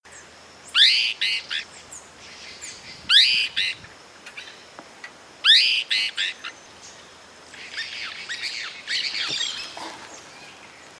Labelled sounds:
Lesser Kiskadee (Philohydor lictor)
- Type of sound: song
- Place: Santa Rita do Novo Destino, Goiás, Chácara Jayrson, Brazil
- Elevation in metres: 500
- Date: 2023-03-30 8:11